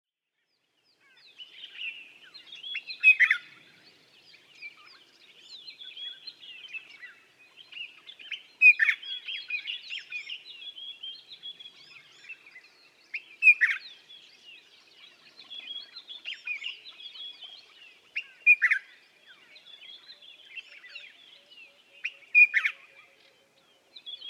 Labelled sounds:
Dark-capped Bulbul (Pycnonotus tricolor)
- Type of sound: song
- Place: Mogalakwena (near Melk River), Waterberg District Municipality, Limpopo, South Africa
- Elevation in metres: 1200
- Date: 2023-09-11 07:00